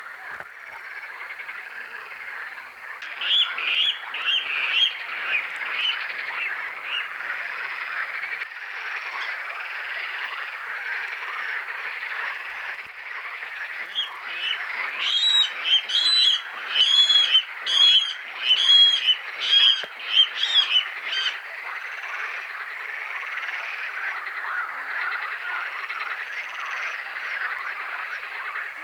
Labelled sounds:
Water Rail (Rallus aquaticus)
- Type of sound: call
- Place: Gampelen, Erlach, Bern, Switzerland
- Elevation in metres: 440
- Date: 2016-05-27 22:51